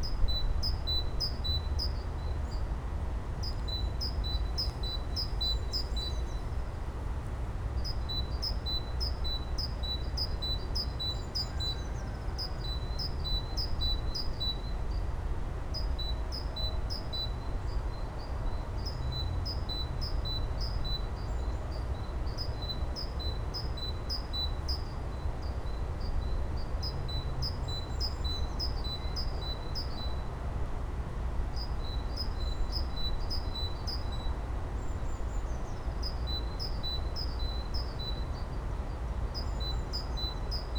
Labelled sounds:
Great Tit (Parus major)
- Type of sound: song